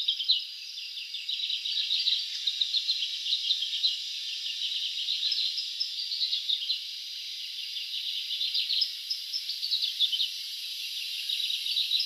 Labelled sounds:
Two-banded Warbler (Myiothlypis bivittata)